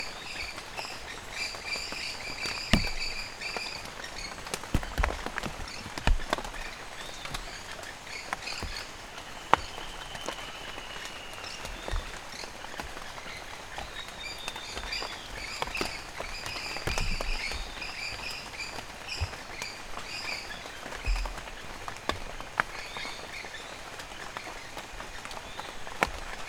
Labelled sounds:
Manu Parrotlet (Nannopsittaca dachilleae)
- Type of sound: song
- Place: CICRA, PE, Peru
- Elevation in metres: 350
- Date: 2007-11-17 08:00
- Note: track T1548. Certainty: 90%. Habitat: Edge of bamboo. Weather: ?. Perch height: 20m. Distance to observer: ?m. Id-ed by: Voice. Sex of main vocalizer: ?. Number vocalizing: 10?